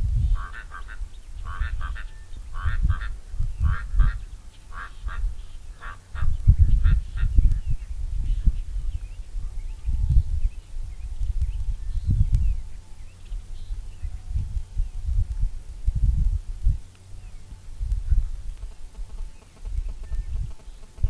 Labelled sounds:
Karoo Korhaan (Eupodotis vigorsii)
- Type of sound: call